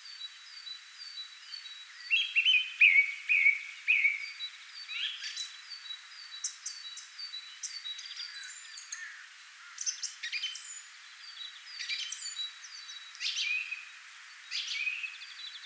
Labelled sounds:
Song Thrush (Turdus philomelos)
- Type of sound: song